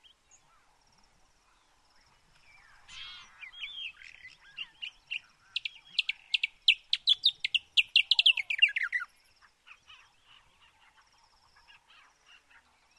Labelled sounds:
Moustached Grass Warbler (Melocichla mentalis)
- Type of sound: song